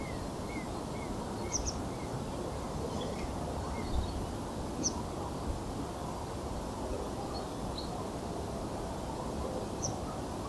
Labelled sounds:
Grey Wagtail (Motacilla cinerea)
- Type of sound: flight call
- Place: Tessenderlo, Limburg, Vlaanderen, Belgium
- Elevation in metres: 30
- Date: 2017-02-25 08:48
- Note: During migration count